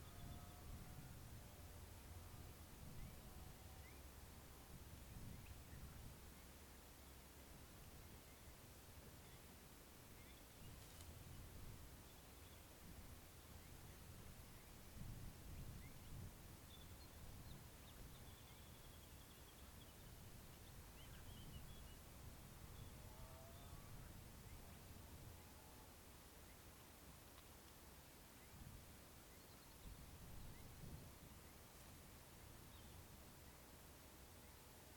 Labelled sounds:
Spotted Crake (Porzana porzana)
- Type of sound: song